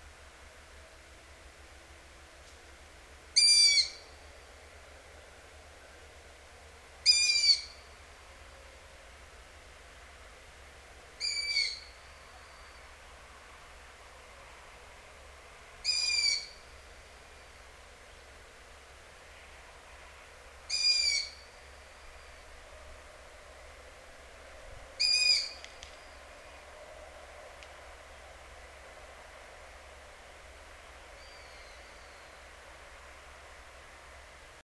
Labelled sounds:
Long-eared Owl (Asio otus)